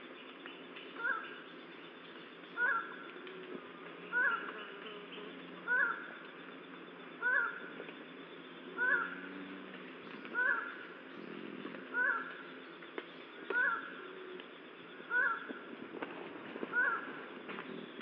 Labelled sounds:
Highland Tinamou (Nothocercus bonapartei)
- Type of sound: call
- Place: Reinita Cielo Azul ProAves Reserve, Santander, Colombia
- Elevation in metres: 1500
- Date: 2016-12-25 13:30